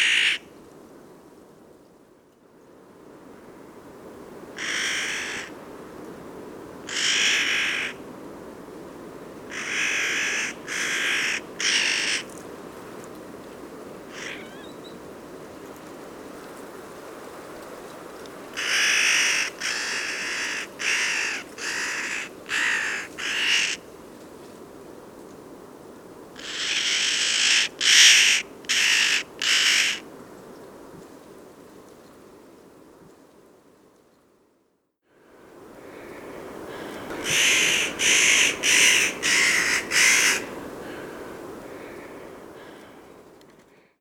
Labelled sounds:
Spotted Nutcracker (Nucifraga caryocatactes)
- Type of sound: call